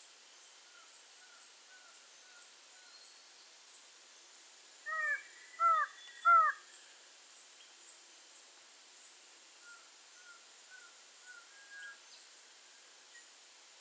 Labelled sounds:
White-shouldered Antshrike (Thamnophilus aethiops)